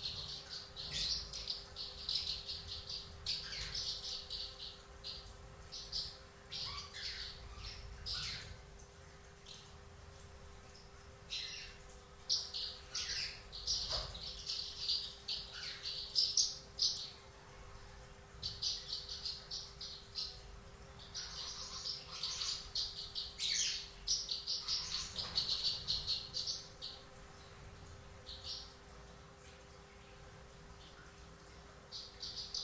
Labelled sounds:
Eurasian Crag Martin (Ptyonoprogne rupestris)